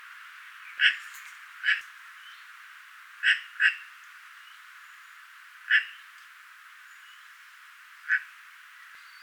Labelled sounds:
European Roller (Coracias garrulus)
- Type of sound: call
- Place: Castiglione della Pescaia, fiumara, Italy
- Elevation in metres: 0
- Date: 2013-05-26 08:30